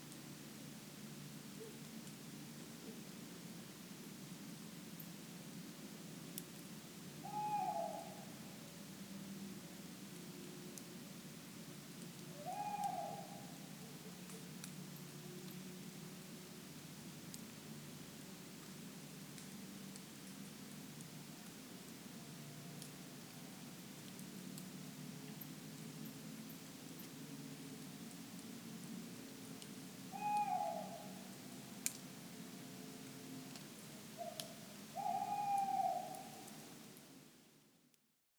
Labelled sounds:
Tawny Owl (Strix aluco)
- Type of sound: song